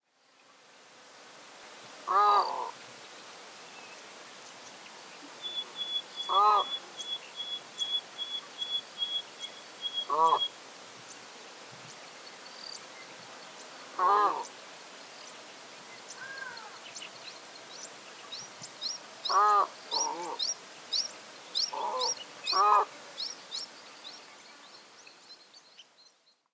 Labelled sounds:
African Spoonbill (Platalea alba)
- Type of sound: call
- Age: adult
- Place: City of Matlosana (near Klerksdorp), Southern DC, North West, South Africa
- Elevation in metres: 1400
- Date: 2020-12-29 15:30
- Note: Four birds foraging in wetland